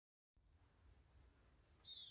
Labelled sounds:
Willow Tit (Poecile montanus)
- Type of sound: call
- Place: Garden, Poland
- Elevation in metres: 143
- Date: 2022-06-05 13:00